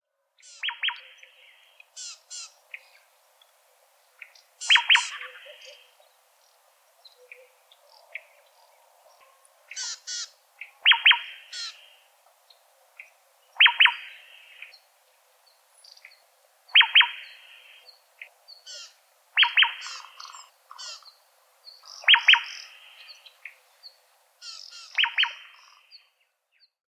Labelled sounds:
Crimson-breasted Shrike (Laniarius atrococcineus)
- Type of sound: call
- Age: adult
- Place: City of Matlosana (near Klerksdorp), Southern DC, North West, South Africa
- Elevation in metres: 1400
- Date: 2021-06-19 07:00